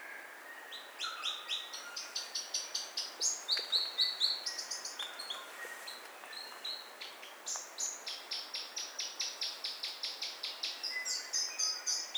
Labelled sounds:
South Island Robin (Petroica australis)
- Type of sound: song